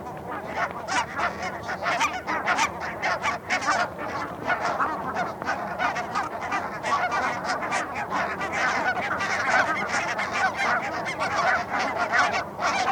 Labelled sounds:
Barnacle Goose (Branta leucopsis)